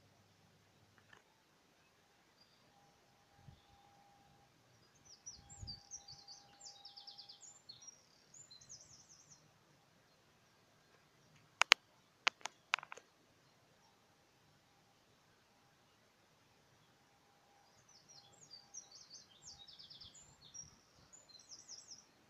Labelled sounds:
Eurasian Wren (Troglodytes troglodytes)
- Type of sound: Female of strong song